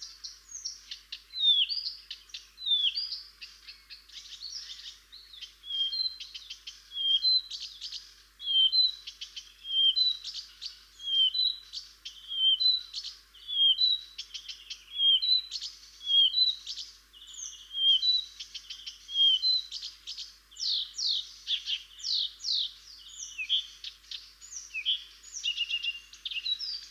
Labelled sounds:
Blyth's Reed Warbler (Acrocephalus dumetorum)
- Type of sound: song